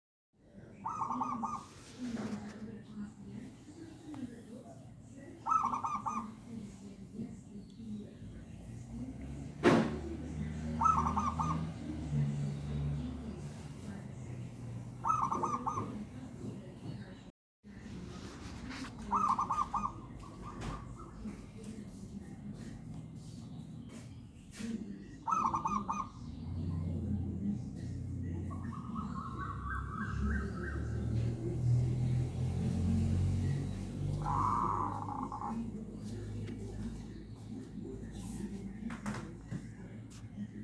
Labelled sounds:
Zebra Dove (Geopelia striata)
- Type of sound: begging call, call
- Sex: female
- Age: adult
- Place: SS 22, Petaling Jaya, Selangor, Malaysia
- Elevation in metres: 40
- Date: 2021-01-29 09:00
- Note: Bird was at the window and making guttural noises like the end of the clip to try and attract mates to build nest but on a window sill. It remained there for almost the entire day, switching to another window